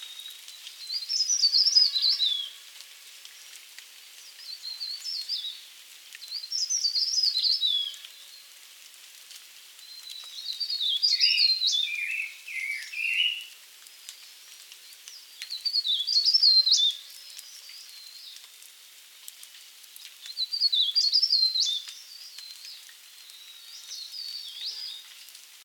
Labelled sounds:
Mountain Leaf Warbler (Phylloscopus trivirgatus)
- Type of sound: song